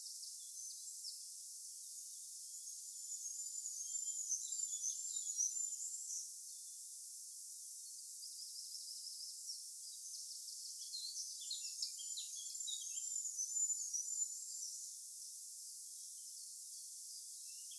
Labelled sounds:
Goldcrest (Regulus regulus)
- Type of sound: song